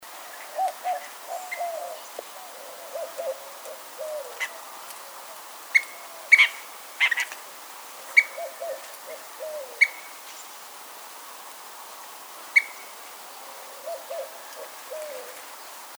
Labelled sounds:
Ash-throated Flycatcher (Myiarchus cinerascens)
- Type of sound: call
- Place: Oaxaca, El Yagul Ruins, Mexico
- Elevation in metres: 1700
- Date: 2015-01-26 10:00
- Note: Natural vocalizations after a chase with another Myiarchus (sp. not identified) through arid deciduous brush near parkinglot of ruins